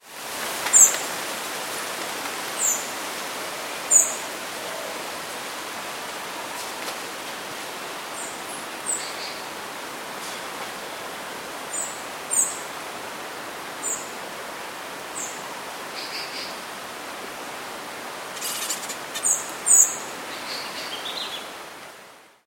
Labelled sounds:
Pale-breasted Thrush (Turdus leucomelas)
- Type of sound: call
- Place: La Poudrière, Cayenne, French Guiana
- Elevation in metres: 0
- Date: 2019-09-27 11:00
- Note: See XC824664 to hear similar calls